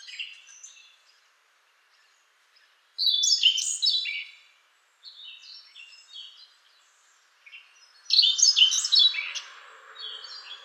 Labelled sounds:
Orange-billed Nightingale-Thrush (Catharus aurantiirostris)
- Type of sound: song